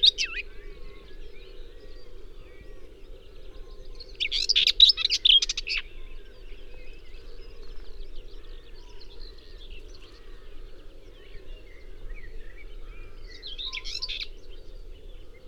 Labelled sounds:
Common Whitethroat (Curruca communis)
- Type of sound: song